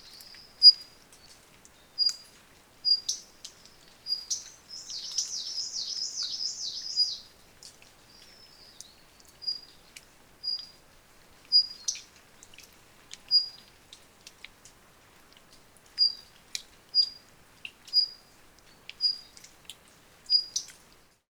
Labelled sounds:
Slaty-blue Flycatcher (Ficedula tricolor)
- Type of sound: call